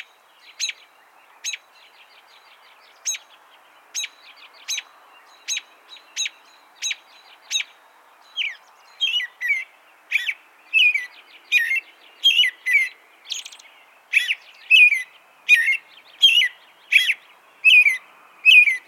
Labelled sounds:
American Robin (Turdus migratorius)
- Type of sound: song